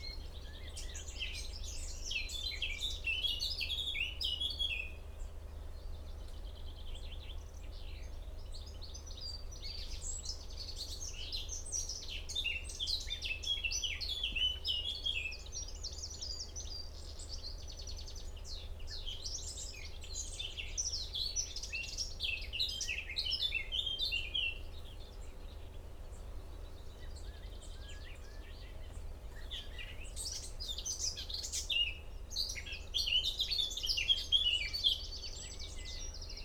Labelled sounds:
Eurasian Blackcap (Sylvia atricapilla)
- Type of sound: song
- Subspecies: atricapilla
- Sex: male
- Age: adult
- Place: Ryedale District, (near Weaverthorpe), North Yorkshire, England, United Kingdom
- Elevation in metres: 110
- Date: 2021-06-04 06:18
- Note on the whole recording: Blackcap song ... dpa 4060s clipped to twigs to Zoom H5 ... unattended extended recording ... time edited ... background noise